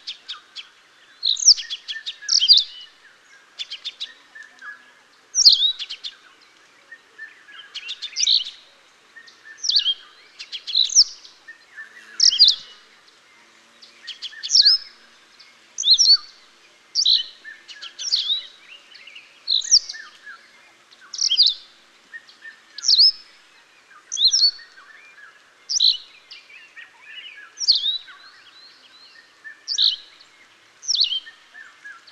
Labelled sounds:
Wood Pipit (Anthus nyassae)
- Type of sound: song